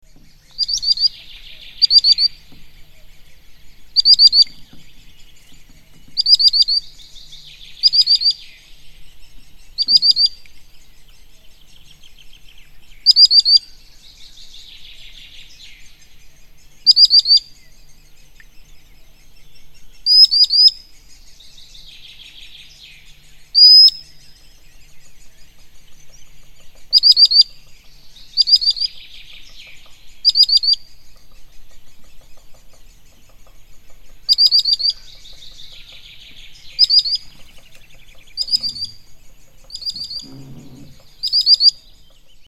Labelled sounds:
Common Sandpiper (Actitis hypoleucos)
- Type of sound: alarm call, call
- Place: Onali, Heinola, Finland
- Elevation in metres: 80
- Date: 1985-06-22